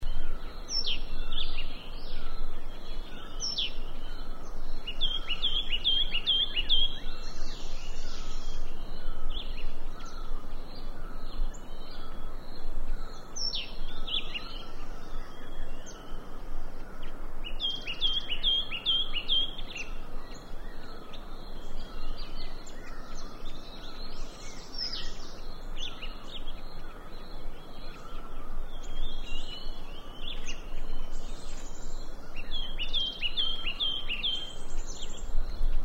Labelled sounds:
Yellow-cheeked Tit (Machlolophus spilonotus)
- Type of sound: song
- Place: Mandala Pass, Arunachal Pradesh, India
- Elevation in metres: 2000
- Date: 2011-04-15 09:00